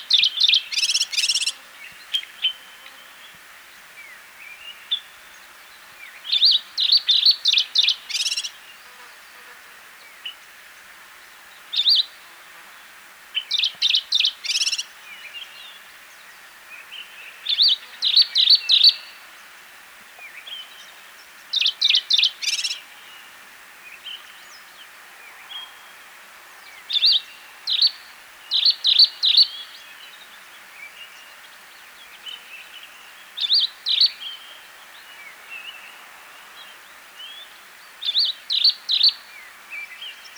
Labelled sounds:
Protea Canary (Crithagra leucoptera)
- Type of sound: song
- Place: Kransvleipoort, Western Cape, South Africa
- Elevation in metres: 300
- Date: 2017-09-16